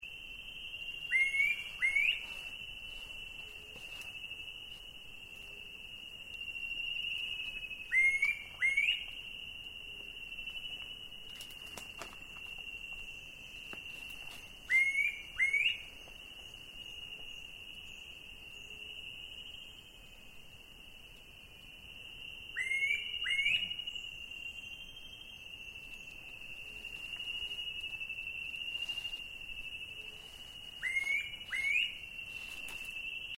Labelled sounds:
Santa Marta Antpitta (Grallaria bangsi)
- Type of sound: song
- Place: San Lorenzo National Parks station, Santa Marta Mountains, Colombia
- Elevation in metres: 2150
- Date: 2013-06-25 08:00